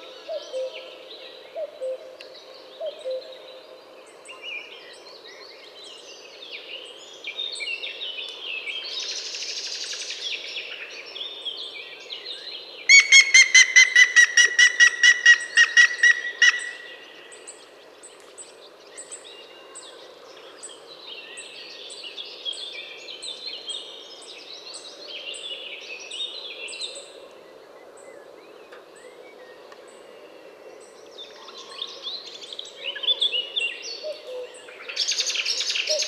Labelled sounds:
Grey-headed Woodpecker (Picus canus)
- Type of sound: song